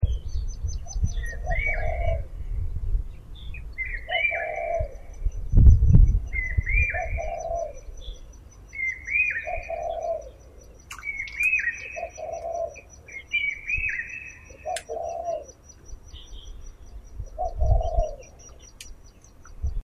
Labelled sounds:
Large Hawk-Cuckoo (Hierococcyx sparverioides)
- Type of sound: song
- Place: Hangzhou Shi, Zhejiang Sheng, China
- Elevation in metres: 300
- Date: 2013-05-01 08:00